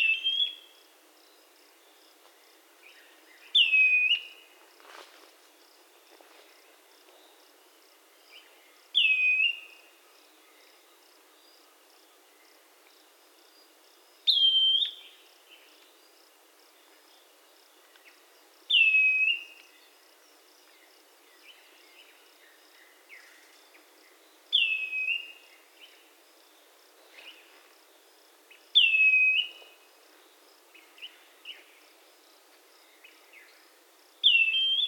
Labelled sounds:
Greenish Schiffornis (Schiffornis virescens)
- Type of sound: song